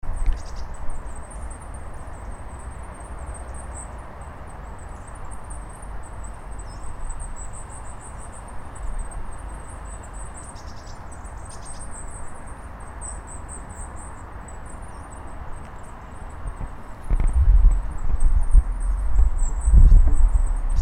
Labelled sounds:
Goldcrest (Regulus regulus)
- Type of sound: call, song
- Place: Groningen, Groningen, Groningen, Netherlands
- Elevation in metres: 0
- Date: 2015-11-05 15:00